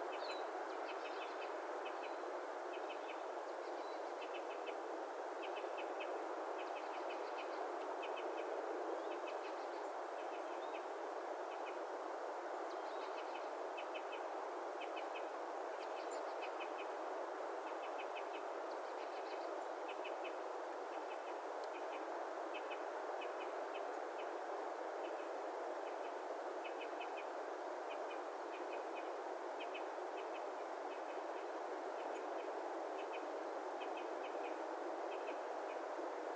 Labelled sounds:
Red Crossbill (Loxia curvirostra)
- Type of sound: call